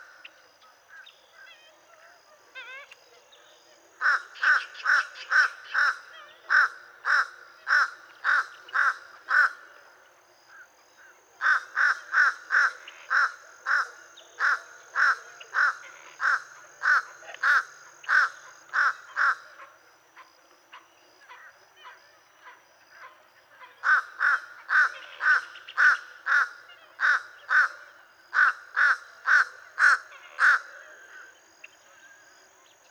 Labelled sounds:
Fish Crow (Corvus ossifragus)
- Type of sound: call